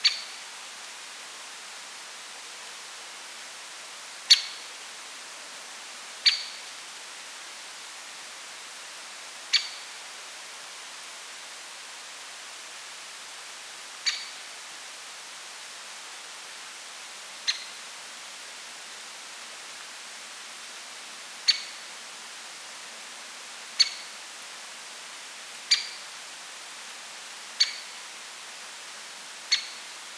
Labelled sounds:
Great Spotted Woodpecker (Dendrocopos major)
- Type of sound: call
- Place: Gmina Turawa (near Zawada), województwo opolskie, Poland
- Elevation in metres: 160
- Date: 2022-01-23 11:00